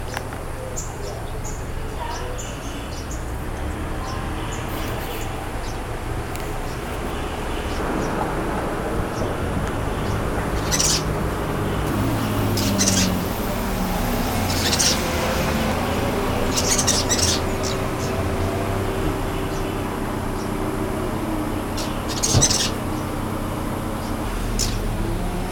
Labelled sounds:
Bornean Swiftlet (Collocalia dodgei)
- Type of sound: call, song
- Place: Mt Kinabalu Nr Park HQ Sabah, Malaysia
- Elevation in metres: 1563
- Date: 2018-03-31 12:30